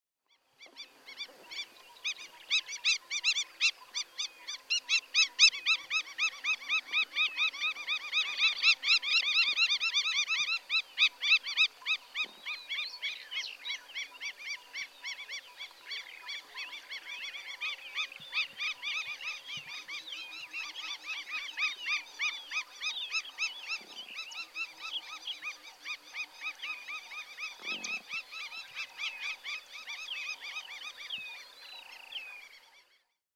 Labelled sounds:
African Wattled Lapwing (Vanellus senegallus)